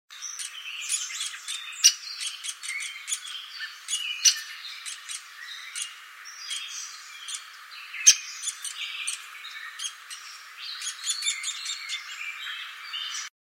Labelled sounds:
Downy Woodpecker (Dryobates pubescens)
- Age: juvenile
- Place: Elkins Park, PA, United States
- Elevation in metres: 60
- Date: 2009-06-20 15:30